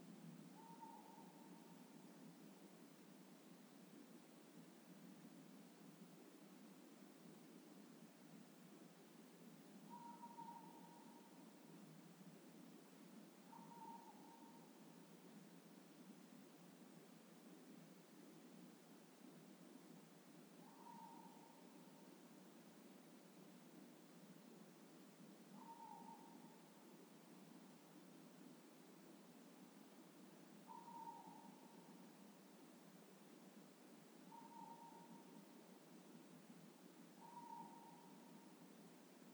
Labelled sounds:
Tawny Owl (Strix aluco)
- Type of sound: song